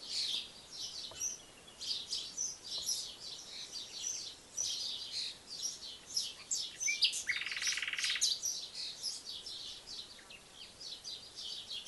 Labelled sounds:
House Sparrow (Passer domesticus)